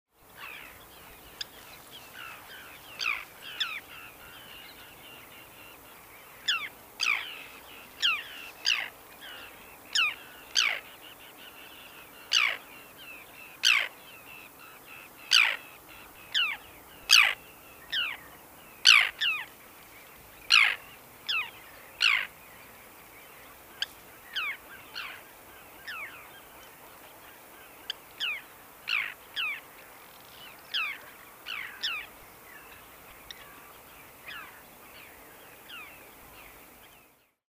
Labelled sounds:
Forster's Tern (Sterna forsteri)
- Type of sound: flight call
- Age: adult
- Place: J Street Marina, Chula Vista, San Diego Co, California, United States
- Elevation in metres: 0
- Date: 2020-06-21 06:35